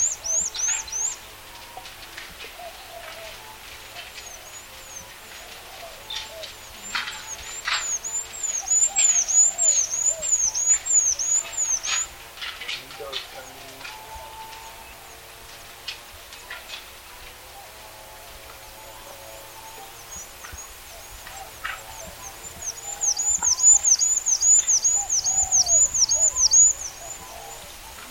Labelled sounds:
Indochinese Bush Lark (Mirafra erythrocephala)